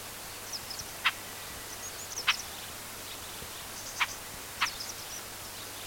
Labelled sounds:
Siberian Rubythroat (Calliope calliope)
- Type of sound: call
- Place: Tambon Ban Luang, Amphoe Chom Thong, Chang Wat Chiang Mai, Thailand
- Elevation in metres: 1300
- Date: 1986-01-27 18:00
- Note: One close to ground, in dense vegetation along irrigation gutter on open, cultivated slope